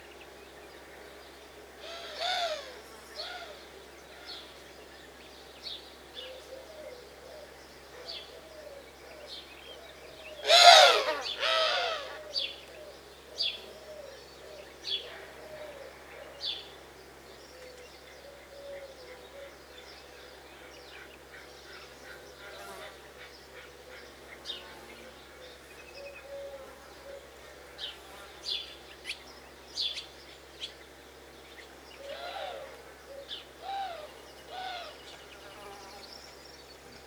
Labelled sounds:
Eurasian Collared Dove (Streptopelia decaocto)
- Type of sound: call, song
- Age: adult
- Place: Hotel El Horcajo (near Montecorto), Málaga, Andalusia, Spain
- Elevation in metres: 440
- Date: 2023-04-18 08:00
- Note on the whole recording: In the hotel garden